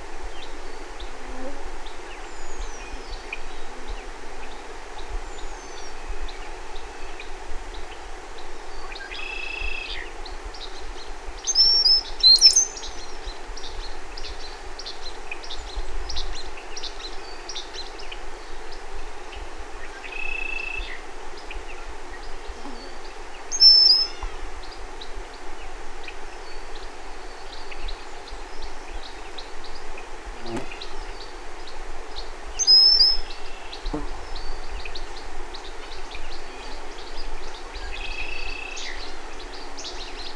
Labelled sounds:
Brown-headed Cowbird (Molothrus ater)
- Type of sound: call